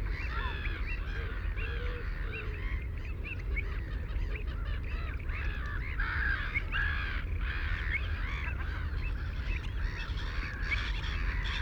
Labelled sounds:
Pied Avocet (Recurvirostra avosetta)